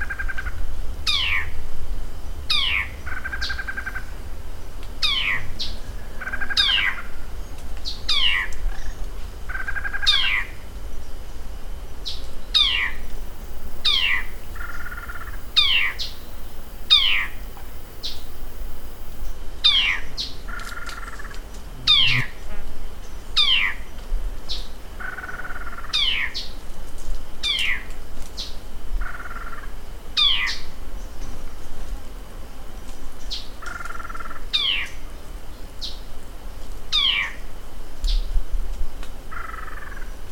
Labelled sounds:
Moustached Wren (Pheugopedius genibarbis)
- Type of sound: call